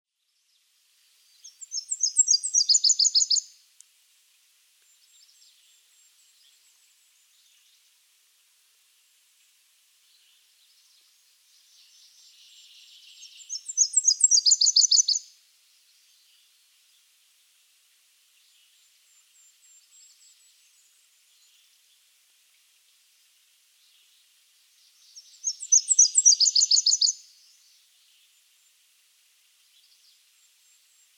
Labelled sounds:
Nashville Warbler (Leiothlypis ruficapilla)
- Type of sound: song
- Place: Parc national des Grands-Jardins, Charlevoix, Québec, Canada
- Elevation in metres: 700
- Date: 2014-06-08 06:34